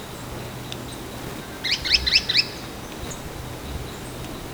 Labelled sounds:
Sulphur-bellied Tyrannulet (Mecocerculus minor)
- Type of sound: song
- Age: adult
- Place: Trocha Mono, Reserva Abra Patricia-Alto Nieva, Amazonas, Peru
- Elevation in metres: 2300
- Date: 2022-11-14 15:30